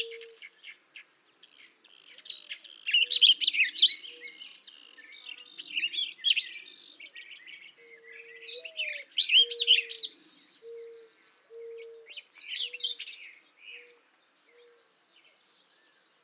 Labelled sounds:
Warbling Vireo (Vireo gilvus)
- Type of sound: song